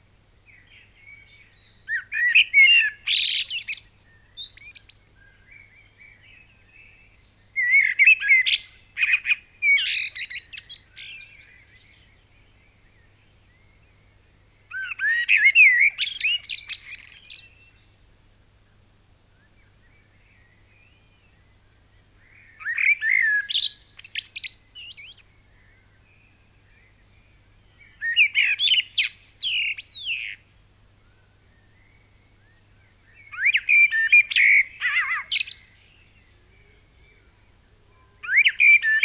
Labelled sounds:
Common Blackbird (Turdus merula)